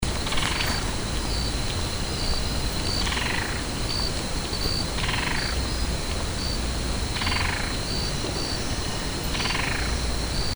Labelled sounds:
Slaty Spinetail (Synallaxis brachyura)
- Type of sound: song
- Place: Parque Arqueologico San Agustin, Colombia
- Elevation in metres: 1670
- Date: 2010-07-19 17:33
- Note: Not seen, inside a dense bush